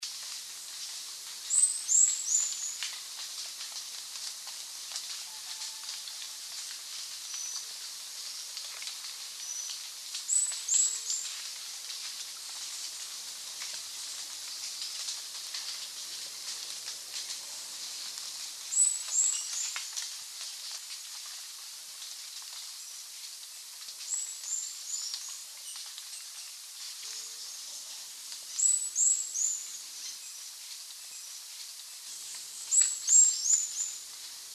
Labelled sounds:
Golden-spangled Piculet (Picumnus exilis)
- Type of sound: song
- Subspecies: pernambucensis
- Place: Serra do Ouro, Estação Ecológica de Murici, Murici, Alagoas, Brazil
- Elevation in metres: 220
- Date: 2002-10-09 7:40
- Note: DCB 426-17